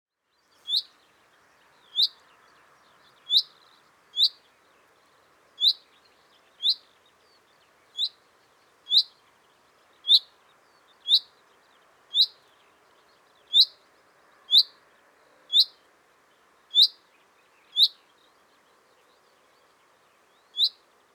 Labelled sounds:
Common Chaffinch (Fringilla coelebs)
- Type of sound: rain call
- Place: Benon, Charente-Maritime, Nouvelle-Aquitaine, France
- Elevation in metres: 10
- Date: 2024-04-29 16:35